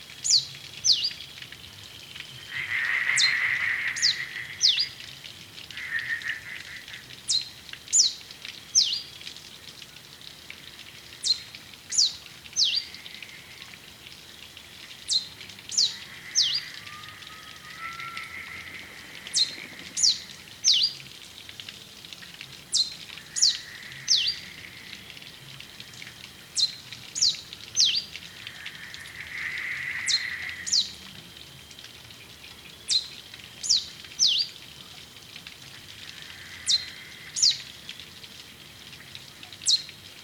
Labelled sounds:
Santa Marta Brushfinch (Atlapetes melanocephalus)
- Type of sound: song